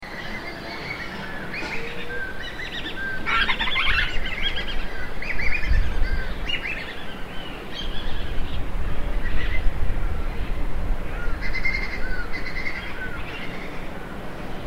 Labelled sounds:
Barolo Shearwater (Puffinus baroli)
- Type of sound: call?
- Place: Selvagem Grande, Ilhas Selvagens, Portugal
- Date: 2005-07-08